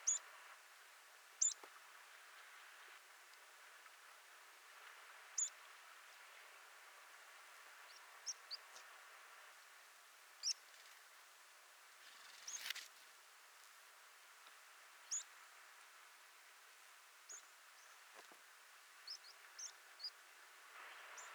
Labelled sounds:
European Rock Pipit (Anthus petrosus)